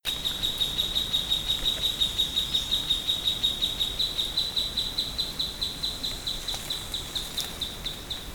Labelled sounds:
Plain-winged Woodcreeper (Dendrocincla turdina)
- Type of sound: song
- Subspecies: turdina
- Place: Estrada dos Imigrantes, Nova Veneza, Santa Catarina, Brazil
- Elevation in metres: 160
- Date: 2013-10-03 16:30